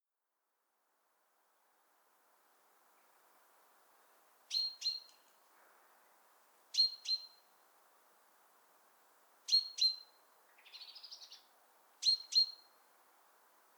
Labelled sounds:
Great Tit (Parus major)
- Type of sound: call, song
- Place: Arnhem, Arnhem, Gelderland, Netherlands
- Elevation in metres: 40
- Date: 2016-10-31 09:01